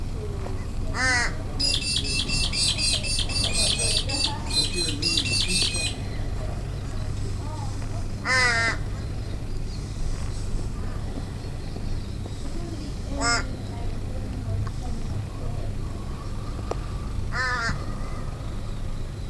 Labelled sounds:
Magpie-lark (Grallina cyanoleuca)
- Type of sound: call
- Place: Musgrave Roadhouse (near Yarraden), Cook Shire, Queensland, Australia
- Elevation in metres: 80
- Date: 2023-07-17 17:00
- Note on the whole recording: Two calls as I was recording Torresian Crow